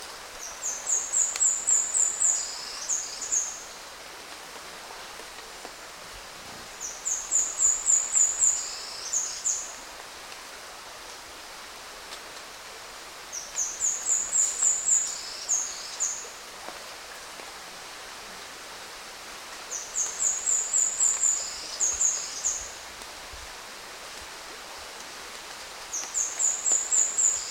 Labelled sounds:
Speckled Spinetail (Cranioleuca gutturata)
- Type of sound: song
- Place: Canaã dos Carajás, Pará, Brazil
- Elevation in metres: 550
- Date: 2022-03-28 09:00